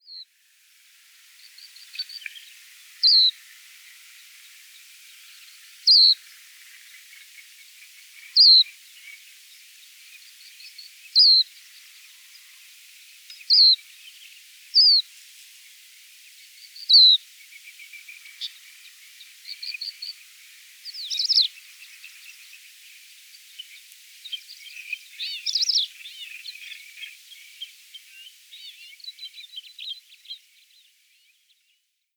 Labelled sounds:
Red-capped Lark (Calandrella cinerea)
- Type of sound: call
- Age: adult
- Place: City of Matlosana, Southern DC, North West, South Africa
- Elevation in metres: 1500
- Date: 2019-11-15 08:00
- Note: Calling from fallow land